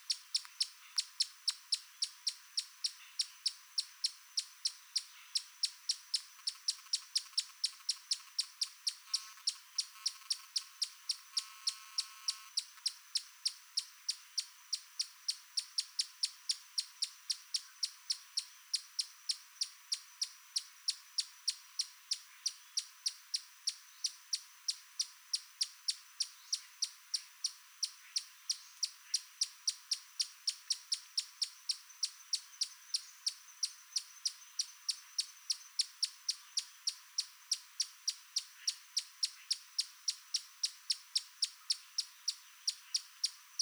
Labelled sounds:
Violet-capped Woodnymph (Thalurania glaucopis)
- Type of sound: song